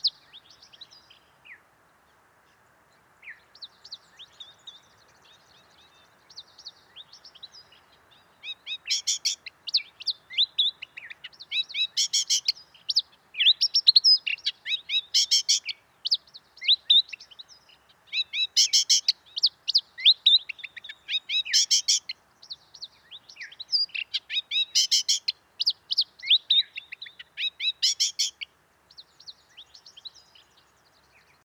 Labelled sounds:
Striated Fieldwren (Calamanthus fuliginosus)
- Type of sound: song